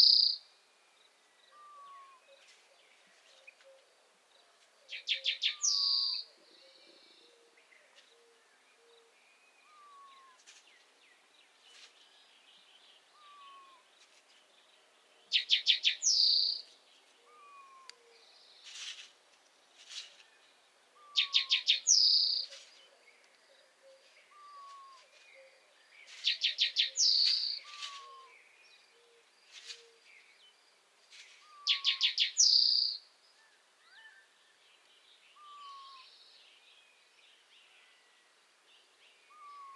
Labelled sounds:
Montezuma Quail (Cyrtonyx montezumae)
- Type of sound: call